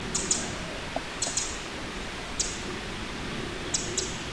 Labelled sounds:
Pacific Wren (Troglodytes pacificus)
- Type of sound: call
- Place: Big Santa Anita Canyon, San Gabriel Mountains, Los Angeles County, California, United States
- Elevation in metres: 600
- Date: 2013-11-17 10:14
- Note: Habitat: thick vegetation along a stream with slowly moving water. Equipment: Olympus LS-10S equipped with a Sennheiser MKE-400 short shotgun microphone. File modifications: cropped at the beginning and end